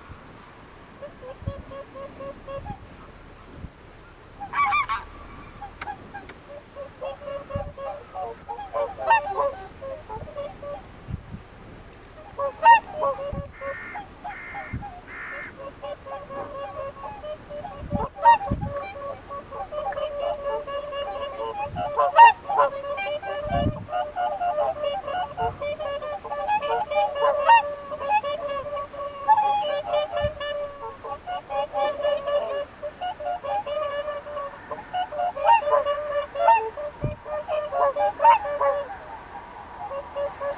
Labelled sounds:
Whooper Swan (Cygnus cygnus)